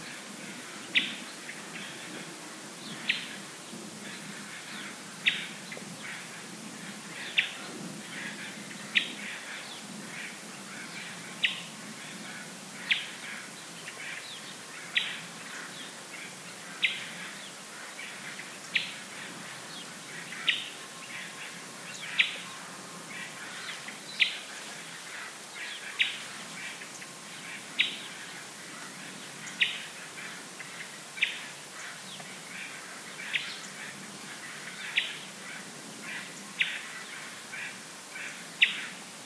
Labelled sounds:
Hepatic Tanager (Piranga hepatica)
- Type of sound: call
- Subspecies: hepatica
- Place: Rancho Santa Barbara, Sonora, Mexico
- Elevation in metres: 1300
- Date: 2015-12-18 17:00
- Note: Recorded in middle of calling series, was continuously calling before and after this. Had been whistling Mountain Pygmy-Owl which brought the birds in calling. Crescent-chested Warbler in background is the same as XC302541. High pass filter used and amplified